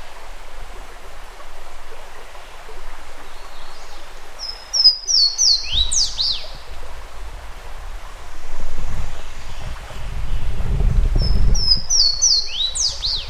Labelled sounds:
Swainson's Warbler (Limnothlypis swainsonii)
- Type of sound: song